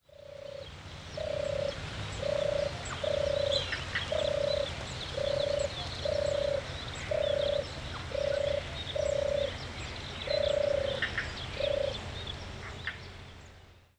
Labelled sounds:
European Turtle Dove (Streptopelia turtur)
- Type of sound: song
- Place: Manduel, Gard, Occitanie [Localisation communale], France
- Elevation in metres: 50
- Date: 2020-05-27 13:00
- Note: ZOOM H2n / Primo EM172 (x2) en stéréo ; High Pass Filter 300Hz 6db